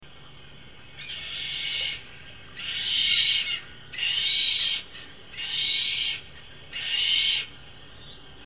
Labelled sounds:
Yellow-headed Caracara (Milvago chimachima)
- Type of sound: call, call (perched bird)
- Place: Awala-Yalimapo, French Guiana
- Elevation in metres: 1
- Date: 2006-06-15